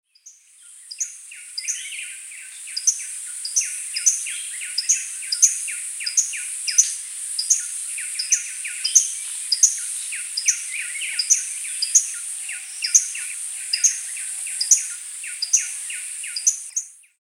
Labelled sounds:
Fire-breasted Flowerpecker (Dicaeum ignipectus)
- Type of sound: call
- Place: Bokor, Cambodia
- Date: 2005-03-04